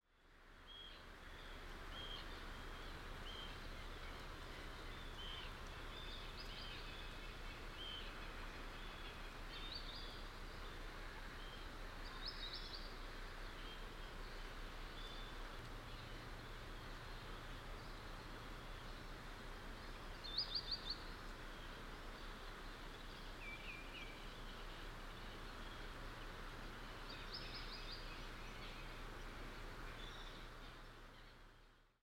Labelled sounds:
Green Sandpiper (Tringa ochropus)
- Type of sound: call, flight call
- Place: Robertsfors Ö, Robertsfors Municipality, Västerbottens län, Sweden
- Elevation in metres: 0
- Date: 2021-07-14 19:00
- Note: Migrating bird flying southwards overhead